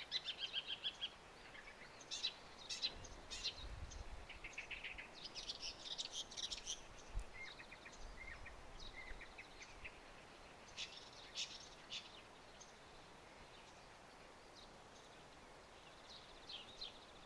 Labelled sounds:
Woodchat Shrike (Lanius senator)
- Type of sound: imitation, song
- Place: Campolivar(Godella), Valencia, Comunidad Valenciana, Spain
- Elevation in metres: 100
- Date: 2021-06-15 09:00